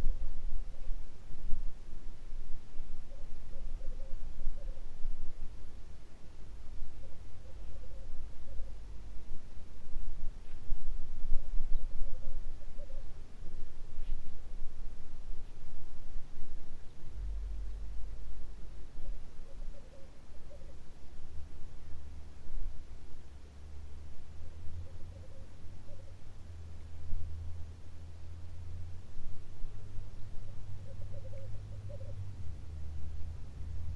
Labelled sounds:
Black Grouse (Lyrurus tetrix)